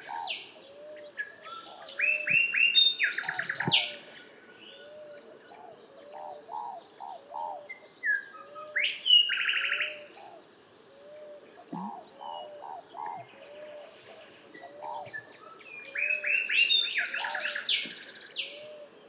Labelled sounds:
Inca Dove (Columbina inca)